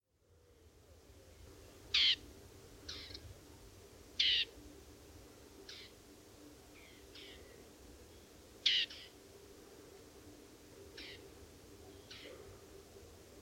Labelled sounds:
Dartford Warbler (Curruca undata)
- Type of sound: call
- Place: El Garraf (near Sitges), Barcelona, Catalunya, Spain
- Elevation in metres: 340
- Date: 2019-12-29 10:00